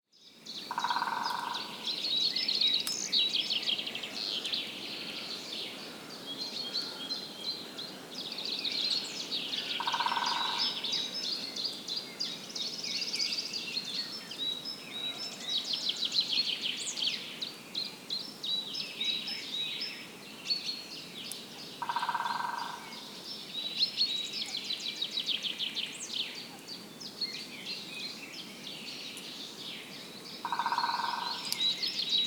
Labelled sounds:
Great Spotted Woodpecker (Dendrocopos major)
- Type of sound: drumming
- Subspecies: poelzami
- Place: Darkesh, Maneh Va Samalqan, North Khorasan Province, Iran
- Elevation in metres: 1800
- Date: 2022-04-30 11:30